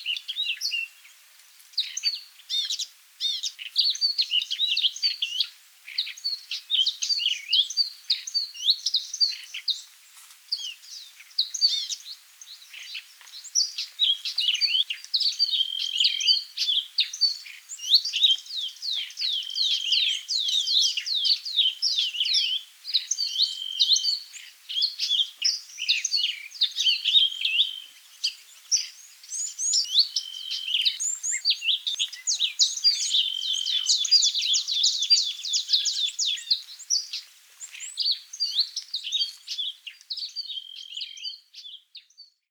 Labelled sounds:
White-fronted Black Chat (Oenanthe albifrons)
- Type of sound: song